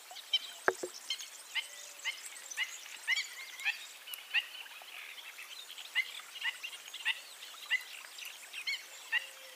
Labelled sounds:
Black-winged Stilt (Himantopus himantopus)
- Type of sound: flight call
- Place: Tierra de Barros (near Llera), Badajoz, Extremadura, Spain
- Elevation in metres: 340
- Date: 2020-05-26 10:30